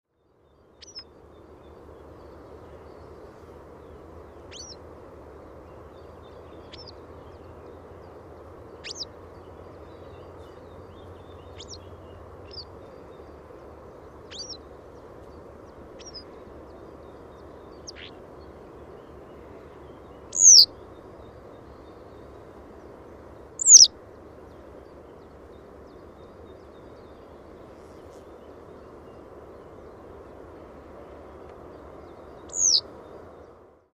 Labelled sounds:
Western Yellow Wagtail (Motacilla flava)
- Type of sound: call
- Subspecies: flava
- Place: Sandtorfer Bruch, Mannheim, Germany
- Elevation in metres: 97
- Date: 2011-04-21 13:00
- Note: calls / song of a male sitting in the middle of a road in it's breeding territory. First very quiet calls then towards the end of the recording two very loud notes of song